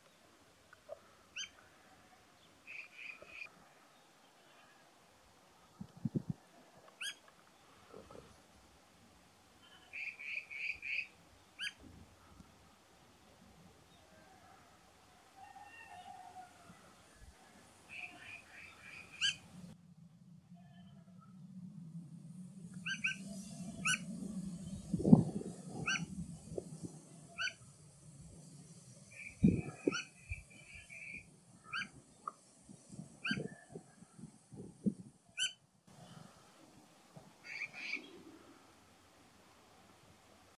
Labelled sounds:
Asir Magpie (Pica asirensis)